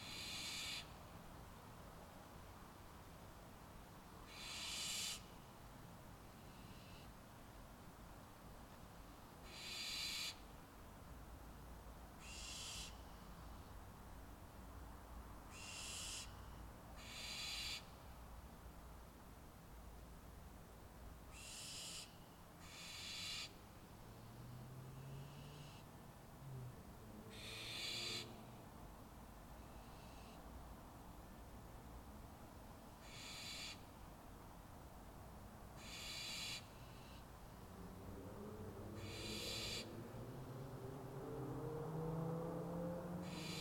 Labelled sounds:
Western Barn Owl (Tyto alba)